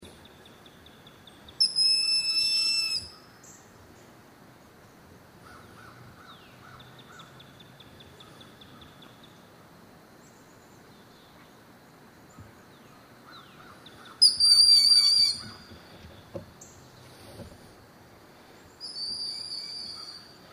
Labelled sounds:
Broad-winged Hawk (Buteo platypterus)
- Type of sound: call
- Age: adult
- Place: Jamestown, Chautauqua County, New York, United States
- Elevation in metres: 460
- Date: 2021-08-15 06:30
- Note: No filtering or noise reduction used